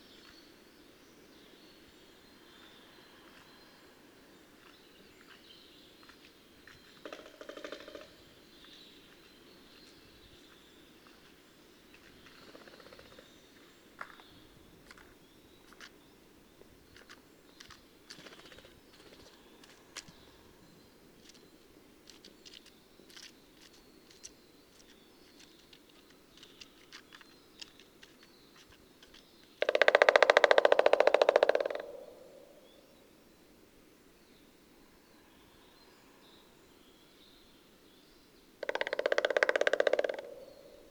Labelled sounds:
Eurasian Three-toed Woodpecker (Picoides tridactylus)